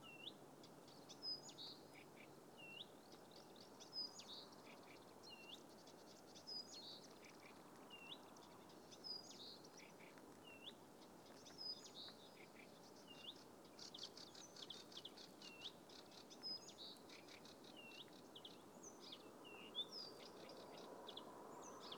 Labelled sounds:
Blyth's Reed Warbler (Acrocephalus dumetorum)
- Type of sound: song